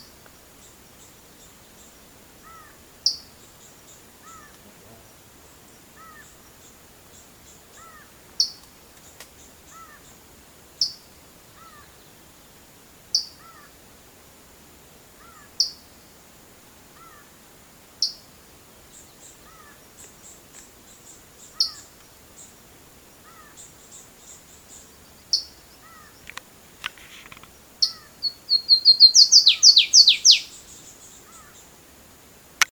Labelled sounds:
Flavescent Warbler (Myiothlypis flaveola)